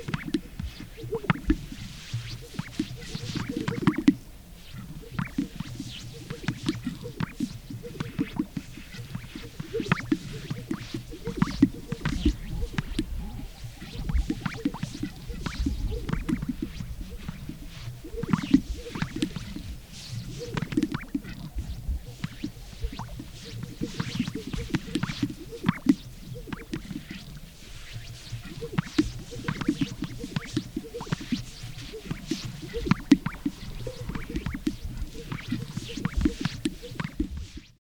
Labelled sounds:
Sage Grouse (Centrocercus urophasianus)
- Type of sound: song